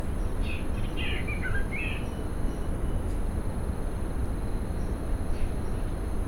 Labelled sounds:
Olive-breasted Greenbul (Arizelocichla kikuyuensis)
- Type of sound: subsong
- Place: Rwenzori Mountains, Western Region, Uganda
- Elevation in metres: 2000
- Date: 2023-06-30 14:30